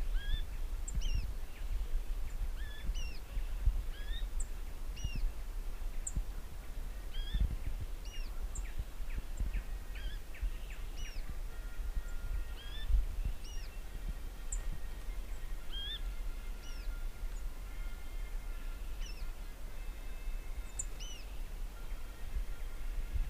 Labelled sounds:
White-chinned Thistletail (Asthenes fuliginosa)
- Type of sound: call